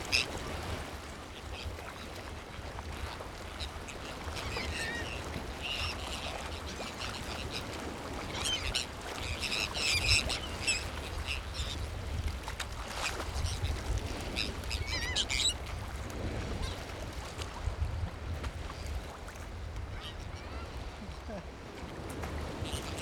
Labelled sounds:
Cabot's Tern (Thalasseus acuflavidus)